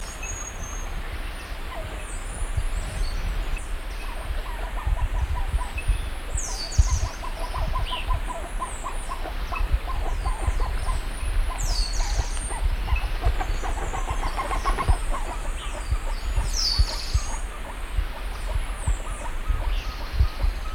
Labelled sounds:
Andean Guan (Penelope montagnii)
- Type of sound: call
- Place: Siberia near Comarapa, Santa Cruz, Bolivia
- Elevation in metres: 2400
- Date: 1994-12-28 06:15
- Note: ID certainty 100%. (Archiv. tape 26 side B track 9 seq. A)